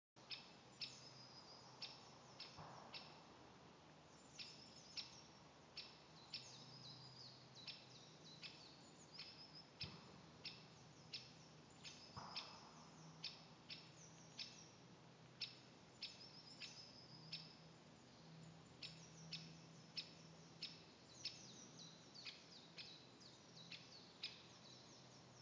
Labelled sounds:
Great Spotted Woodpecker (Dendrocopos major)
- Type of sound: call
- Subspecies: anglicus
- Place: Peterborough, Peterborough, England, United Kingdom
- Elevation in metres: 60
- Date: 2019-03-20 13:08
- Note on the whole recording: Calls from a single bird in dead trees (followed by drumming)